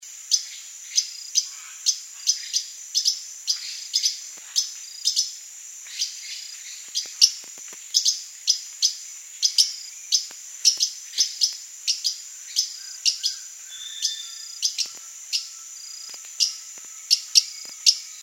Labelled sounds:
Plain-throated Antwren (Isleria hauxwelli)
- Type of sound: call
- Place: Manu Wildlife Centre, Madre de Dios, Peru
- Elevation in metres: 260
- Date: 2003-05-23 09:30